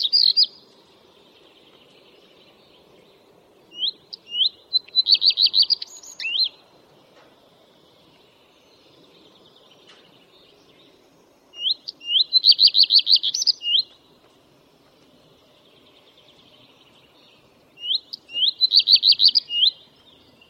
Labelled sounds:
Common Redstart (Phoenicurus phoenicurus)
- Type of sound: Song